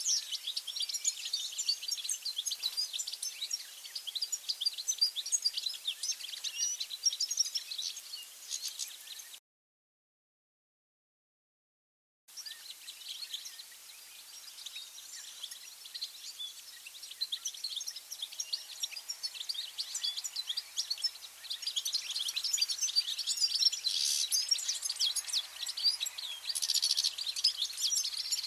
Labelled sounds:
European Goldfinch (Carduelis carduelis)